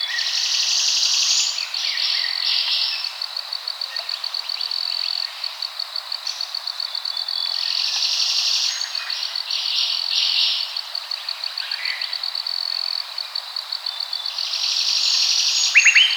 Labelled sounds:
Cinnamon Bracken Warbler (Bradypterus cinnamomeus)
- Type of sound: song
- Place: Vikongwa camp and general area, Ndundulu, Udzungwa Mts, Tanzania
- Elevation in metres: 1385
- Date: 2018-11-02 08:16